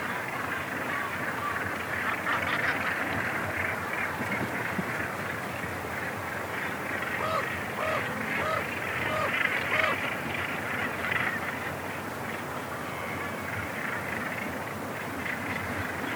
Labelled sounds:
Northern Gannet (Morus bassanus)
- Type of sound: call